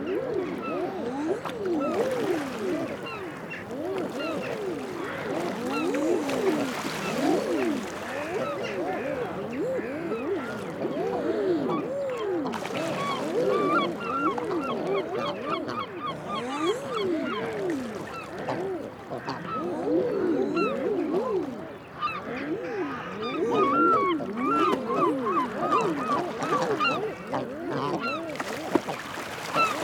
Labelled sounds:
Common Eider (Somateria mollissima)
- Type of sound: call